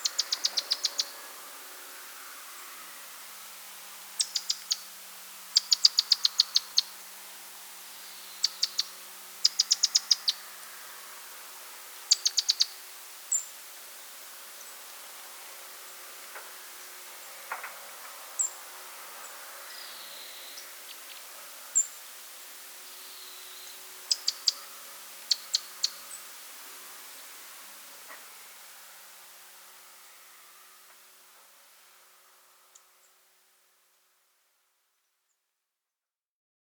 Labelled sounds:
Dusky-tailed Canastero (Pseudasthenes humicola)
- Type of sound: call